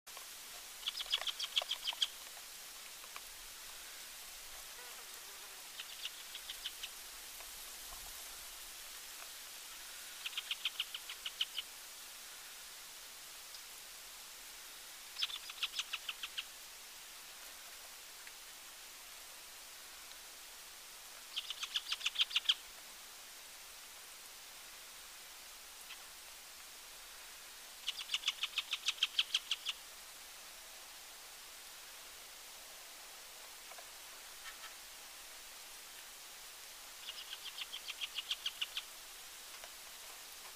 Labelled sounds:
Montagu's Harrier (Circus pygargus)
- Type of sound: alarm call
- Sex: female
- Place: bollullos par del condado, huelva, andalucía, Spain
- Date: 2016-06-25
- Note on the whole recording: Llamada de alarma que emite una hembra que sale espantada de su nido cuando mi amigo y yo retiramos la grabadora. Grabado por audiotrampeo en una zona de olivar de secano cercano a un pastizal